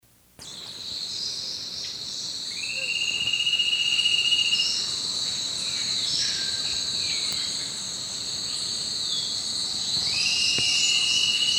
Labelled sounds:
Trilling Gnatwren (Ramphocaenus melanurus)
- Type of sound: song
- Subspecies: badius
- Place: AM Ecuador Pastaza: Churunalpi, 5 km N Canelos
- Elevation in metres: 600
- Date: 1996-09-14